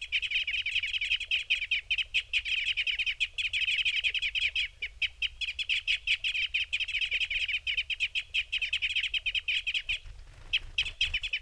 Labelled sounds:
Red Crossbill (Loxia curvirostra)
- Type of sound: call